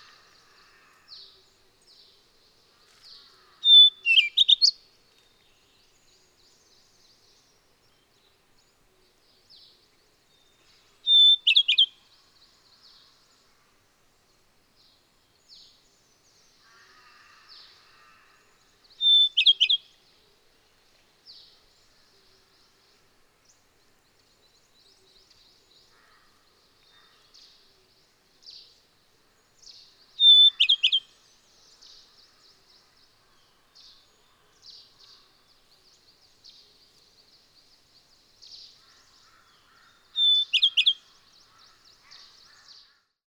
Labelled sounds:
Rusty-tailed Flycatcher (Ficedula ruficauda)
- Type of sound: song